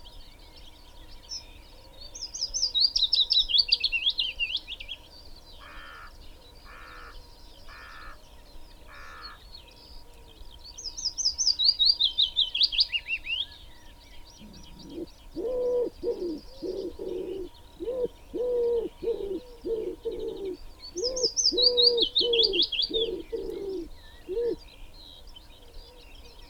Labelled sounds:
Willow Warbler (Phylloscopus trochilus)
- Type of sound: song